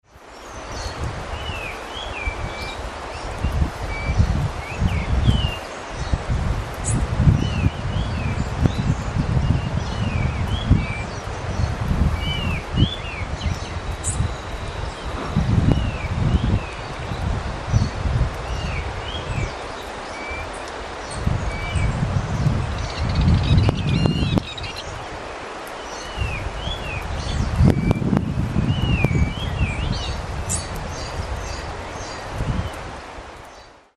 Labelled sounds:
Great Thrush (Turdus fuscater)
- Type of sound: dawn song
- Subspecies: quindio
- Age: adult
- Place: Parque Nacional Cayambe Coca - Laguna San Marcos, Ecuador
- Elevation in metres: 3500
- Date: 2012-08-15 06:30